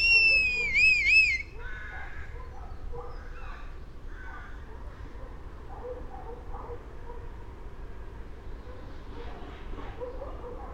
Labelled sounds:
Red Kite (Milvus milvus)
- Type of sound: call